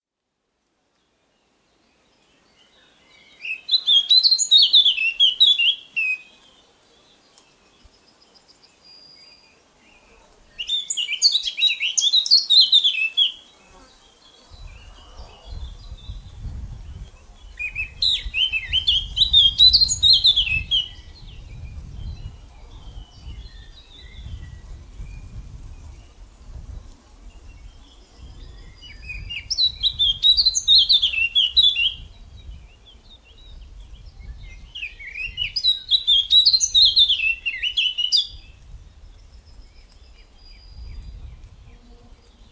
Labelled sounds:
Eurasian Blackcap (Sylvia atricapilla)
- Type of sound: song
- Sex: male
- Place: Gmina Wołów (near Lubiąż), wołowski, Lower Silesian Voivodeship, Poland
- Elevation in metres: 110
- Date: 2013-05-21 07:00
- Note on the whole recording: Habitat: old deciduous forest